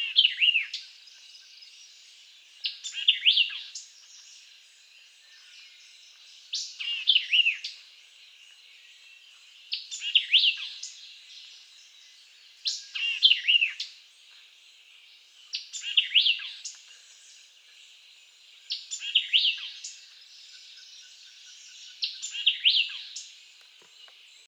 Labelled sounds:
White-eyed Vireo (Vireo griseus)
- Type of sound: dawn song